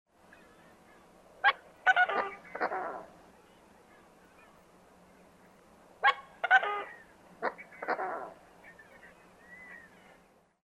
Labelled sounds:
Coscoroba Swan (Coscoroba coscoroba)
- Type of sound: alarm call
- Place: Laguna Nimez, El Calafate, Santa Cruz, Argentina
- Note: Male and female (in this order I guess, females in 'ducks' make lower sounds than the males)